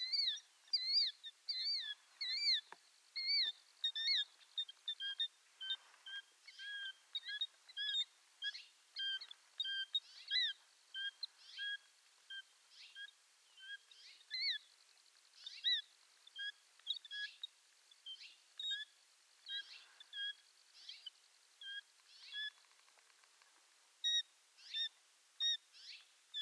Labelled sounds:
Killdeer (Charadrius vociferus)
- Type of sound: call